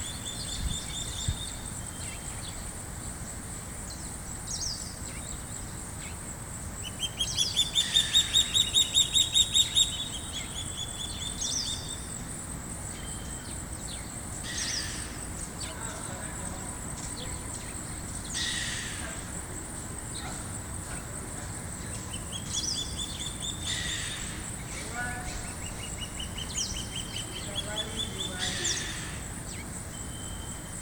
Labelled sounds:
Gabar Goshawk (Micronisus gabar)
- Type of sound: call